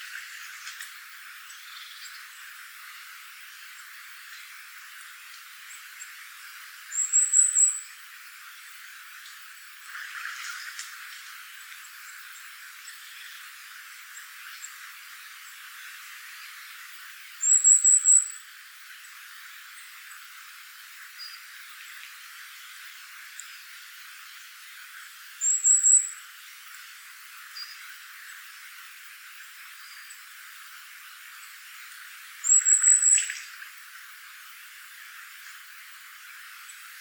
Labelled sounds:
Goldcrest (Regulus regulus)
- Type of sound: call